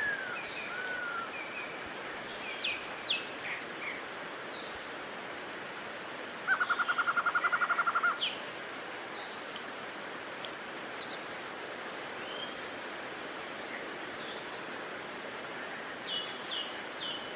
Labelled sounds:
Collared Antshrike (Thamnophilus bernardi)
- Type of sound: song